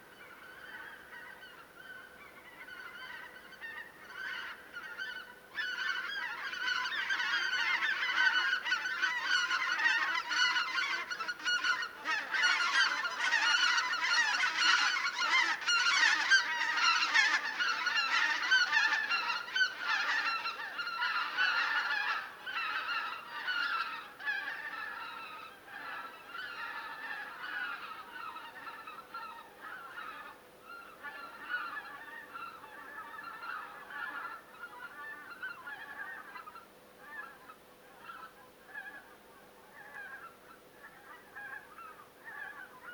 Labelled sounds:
Greater White-fronted Goose (Anser albifrons)